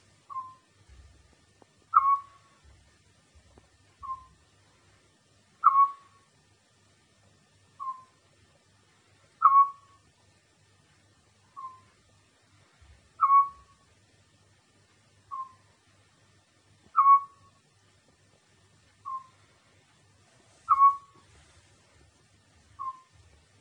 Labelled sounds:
Cyprus Scops Owl (Otus cyprius)
- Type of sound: song
- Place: Carob Trees, Cyprus
- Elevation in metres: 360
- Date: 2019-04-17 21:30